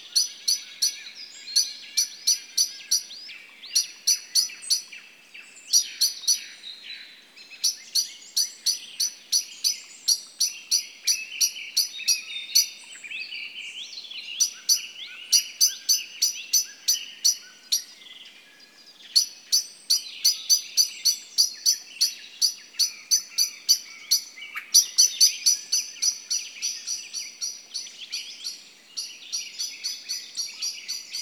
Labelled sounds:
Common Blackbird (Turdus merula)
- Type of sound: call